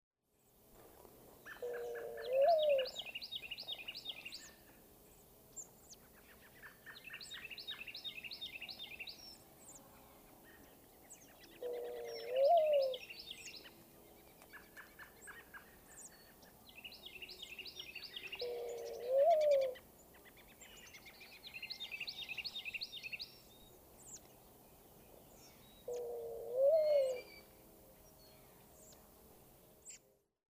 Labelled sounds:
Mourning Dove (Zenaida macroura)
- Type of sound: song
- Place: Attwater Prairie Chicken NWR, Colorado County, Texas, United States
- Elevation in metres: 60
- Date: 2018-02-18 09:08